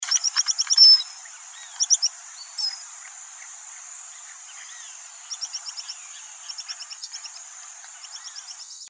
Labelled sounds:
Swallow-winged Puffbird (Chelidoptera tenebrosa)
- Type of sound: song, subsong
- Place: Vereda Santa Rita, Piamonte, Cauca, Colombia
- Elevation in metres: 300
- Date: 2020-08-08 09:00